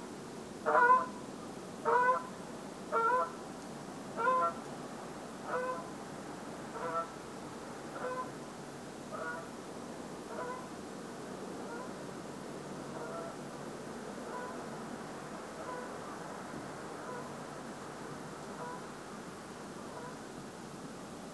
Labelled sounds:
Canada Goose (Branta canadensis)